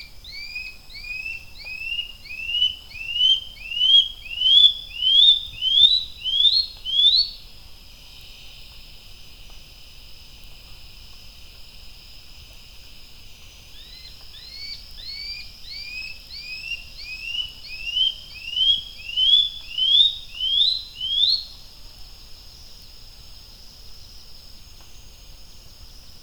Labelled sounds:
Common Scale-backed Antbird (Willisornis poecilinotus)
- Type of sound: song